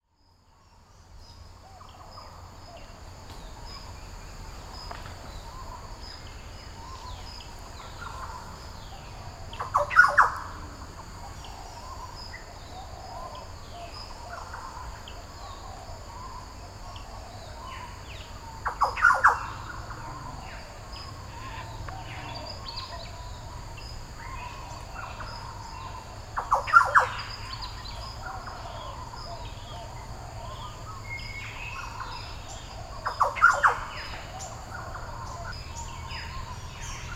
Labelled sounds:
Green Oriole (Oriolus flavocinctus)
- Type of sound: song
- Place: Crystal Cascades Big 4 Holiday Park Redlynch, Cairns Queensland, Australia
- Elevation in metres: 20
- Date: 2014-09-22 06:00